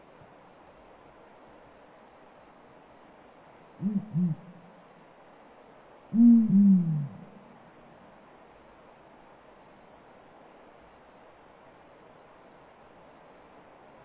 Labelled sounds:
Blakiston's Fish Owl (Bubo blakistoni)
- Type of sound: duet